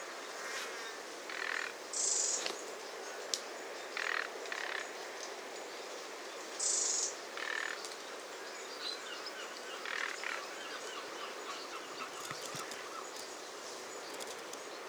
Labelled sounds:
Common Nightingale (Luscinia megarhynchos)
- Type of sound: call